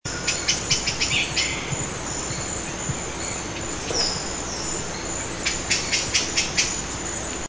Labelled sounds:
Red-crowned Ant Tanager (Habia rubica)
- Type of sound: call
- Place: Sirinhaém, Sirinhaém, Pernambuco, Brazil
- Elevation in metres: 40
- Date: 2007-10-15 05:00